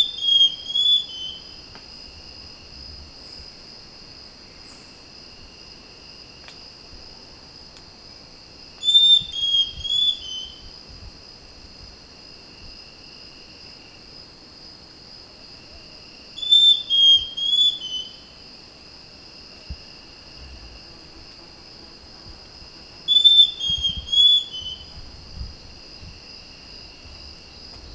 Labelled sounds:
Cordillera Azul Antbird (Myrmoderus eowilsoni)
- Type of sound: song